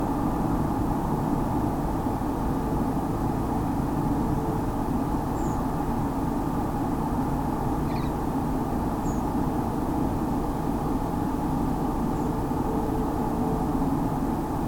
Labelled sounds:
Great Grey Shrike (Lanius excubitor)
- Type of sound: flight call, nocturnal flight call
- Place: Great Britain (near Shirley), West Midlands, England, United Kingdom
- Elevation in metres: 130
- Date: 2019-10-28 05:30
- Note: This species was recorded towards the end of a nocmig session running from 17.22 to 06.03 on 28/29th October over a suburban housing estate. Running the species through the BirdNet app suggests the species involved is 100% Shrike (flanked by Redwings) and that would make it a Great Grey Shrike. There was an influx of Great Grey Shrikes into the UK over the period 29-31 October with several birds being seen local to the recording site. Examination of calls and sonograms on xeno canto seem to show both match that at XC173512 which is recording of a seen Great Grey Shrike. The related forum discussion provides further detail